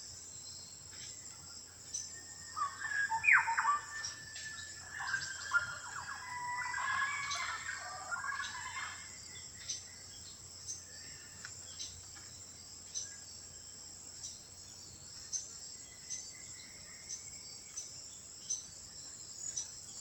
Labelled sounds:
Black-bellied Wren (Pheugopedius fasciatoventris)